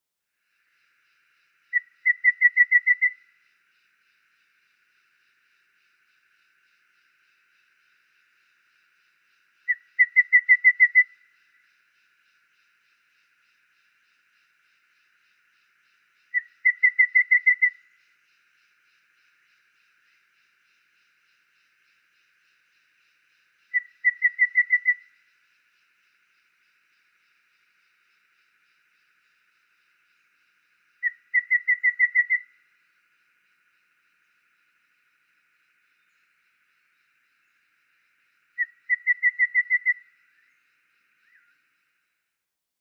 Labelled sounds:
Golden Babbler (Cyanoderma chrysaeum)
- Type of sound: song
- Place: Old road area. Fraser's Hill (Bukit Fraser), Pahang, Malaysia
- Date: 2014-05-25 17:00